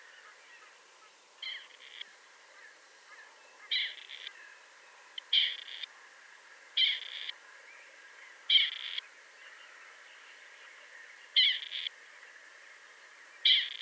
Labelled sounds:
Grey Partridge (Perdix perdix)
- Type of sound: call, song
- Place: Davron, Yvelines, Île-de-France, France
- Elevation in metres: 110
- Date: 2019-02-24 08:00